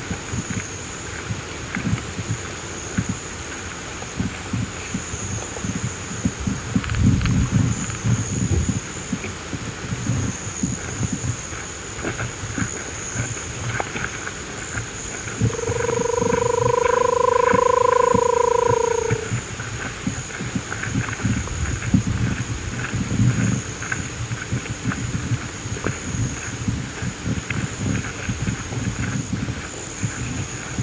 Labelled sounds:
West Peruvian Screech Owl (Megascops roboratus)
- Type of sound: song